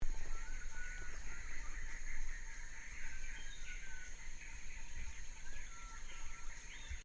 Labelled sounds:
Short-tailed Akalat (Sheppardia poensis)
- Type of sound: song
- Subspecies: poensis
- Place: BBPP Field Station, Moka, Bioko Sur, Equatorial Guinea
- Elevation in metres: 1400
- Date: 2014-12-22 09:00
- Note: Singing in riparian thickets in secondary forest surrounded by farmland. Not seen, but several were banded in this area the same day